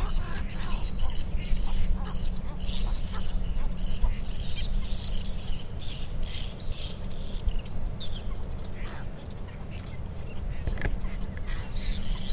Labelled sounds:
Whiskered Tern (Chlidonias hybrida)
- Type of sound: flight call